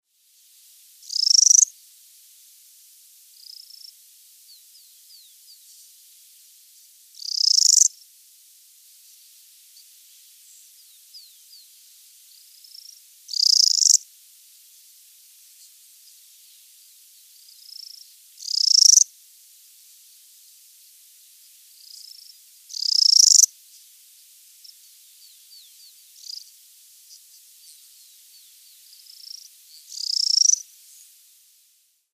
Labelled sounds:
Austral Canastero (Asthenes anthoides)
- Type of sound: song
- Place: Seno Otway, XII Region, Chile
- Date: 1999-11-12